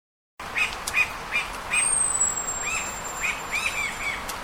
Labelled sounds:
Barred Fruiteater (Pipreola arcuata)
- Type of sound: song
- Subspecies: arcuata
- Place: La Libertad, Cañar, Ecuador
- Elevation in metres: 3000
- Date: 2002-08-21 6:45